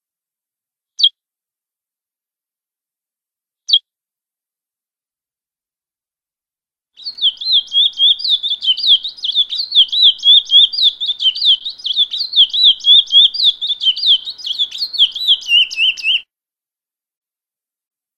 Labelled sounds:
Chestnut-bellied Seed Finch (Sporophila angolensis)
- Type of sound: song